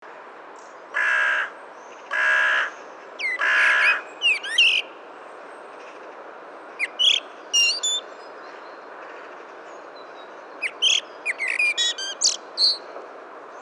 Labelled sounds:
Common Blackbird (Turdus merula)
- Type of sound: song
- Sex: male
- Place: Paris, Arrondissement de Paris, Île-de-France, France
- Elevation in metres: 50
- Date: 2020-03-07 09:30